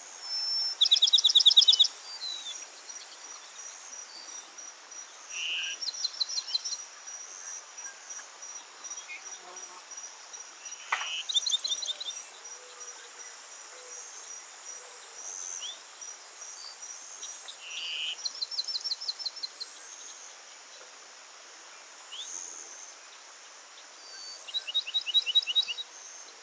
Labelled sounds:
Bachman's Sparrow (Peucaea aestivalis)
- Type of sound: song